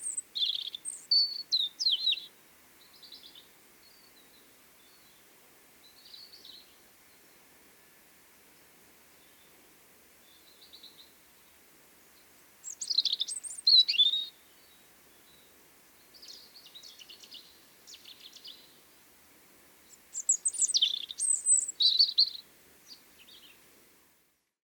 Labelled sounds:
European Robin (Erithacus rubecula)
- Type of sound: song